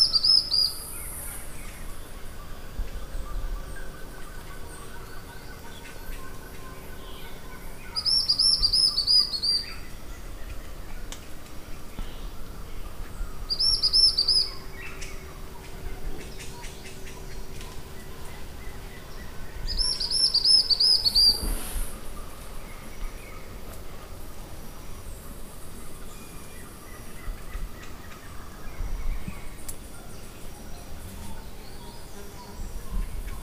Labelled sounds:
White-bibbed Antbird (Myrmoderus loricatus)
- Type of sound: song